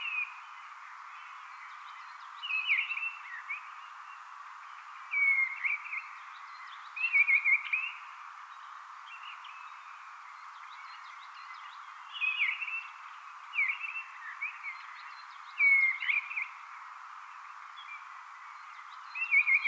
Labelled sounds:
Mistle Thrush (Turdus viscivorus)